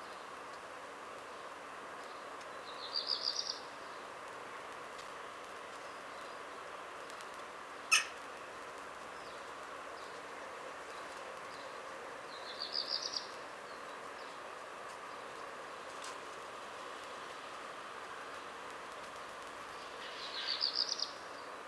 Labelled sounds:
Black Redstart (Phoenicurus ochruros)
- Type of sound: song